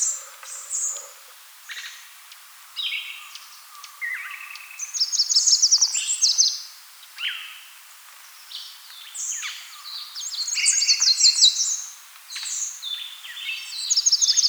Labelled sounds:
Red Warbler (Cardellina rubra)
- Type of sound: song
- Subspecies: rubra
- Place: Cerro San Felipe, Oaxaca, Mexico
- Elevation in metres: 2900
- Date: 2015-03-31 07:12